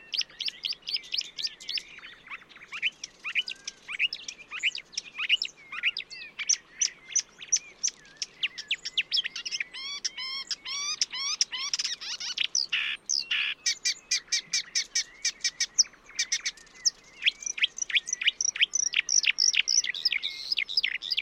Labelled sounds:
Marsh Warbler (Acrocephalus palustris)
- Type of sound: song